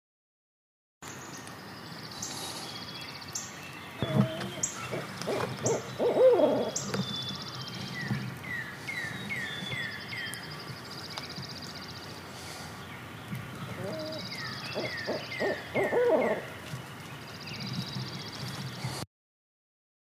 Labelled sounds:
Barred Owl (Strix varia)
- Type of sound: call
- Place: Busti (near Jamestown), Chautauqua County, New York, United States
- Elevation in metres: 460
- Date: 2021-04-17 06:30